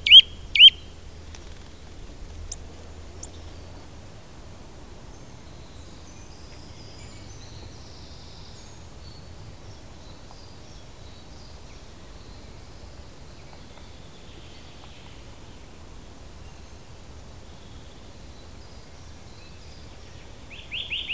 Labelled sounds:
Eurasian Nuthatch (Sitta europaea)
- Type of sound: song